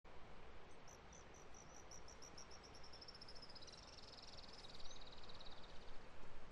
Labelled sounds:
Rusty-vented Canastero (Asthenes dorbignyi)
- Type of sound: song
- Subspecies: dorbignyi
- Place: Middle Cerro Tunari, Cochabamba dept., Bolivia
- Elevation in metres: 3400
- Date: 2016-09-11 10:00